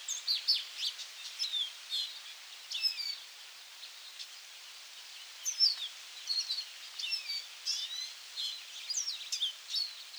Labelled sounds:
Lesser Goldfinch (Spinus psaltria)
- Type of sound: song